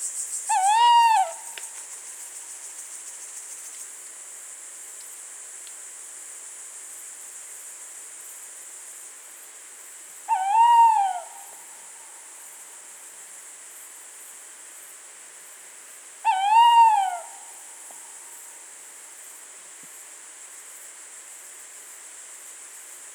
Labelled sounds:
Tawny Owl (Strix aluco)